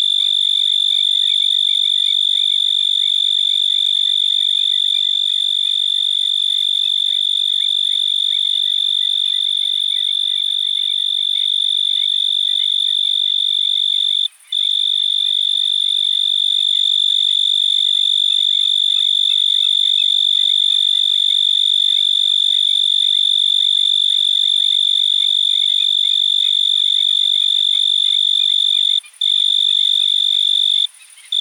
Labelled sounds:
Vineyard Mole-cricket (Gryllotalpa vineae)
- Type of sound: calling song